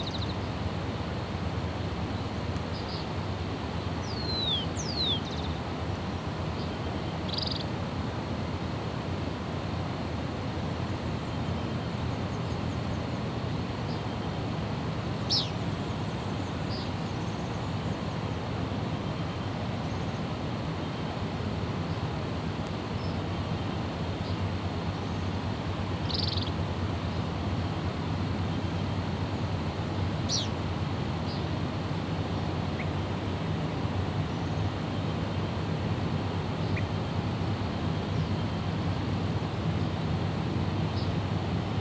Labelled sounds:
Coopmans's Elaenia (Elaenia brachyptera)
- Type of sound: call